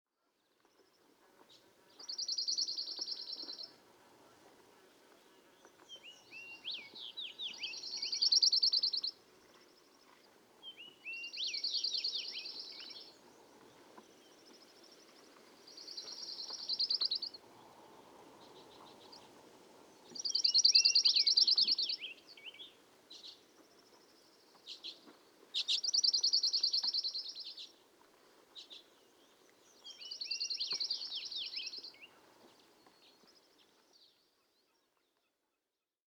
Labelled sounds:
Orange-crowned Warbler (Leiothlypis celata)
- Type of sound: song
- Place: Nome, Nome Census Area, Alaska, United States
- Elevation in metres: 0
- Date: 2017-06-06 04:04